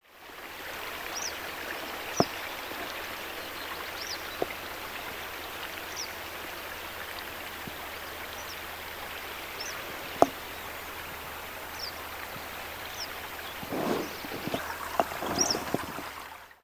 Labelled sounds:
Western Yellow Wagtail (Motacilla flava)
- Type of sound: call
- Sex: male
- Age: adult
- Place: Alykel Airport, Krasnoyarskiy kray, Russian Federation
- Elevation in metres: 150
- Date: 2018-06-25 06:00